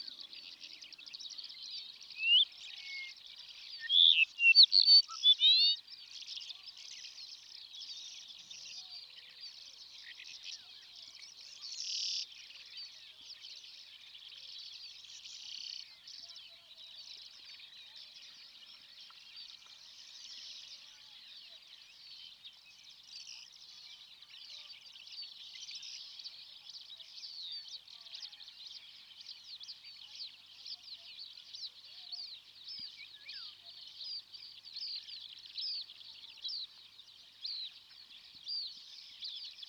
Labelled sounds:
Dupont's Lark (Chersophilus duponti)
- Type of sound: song